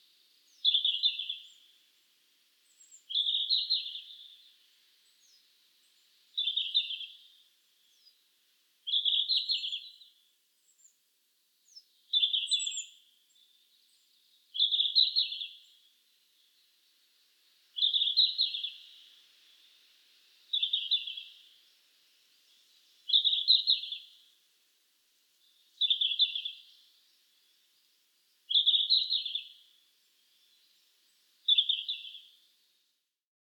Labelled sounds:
Red-flanked Bluetail (Tarsiger cyanurus)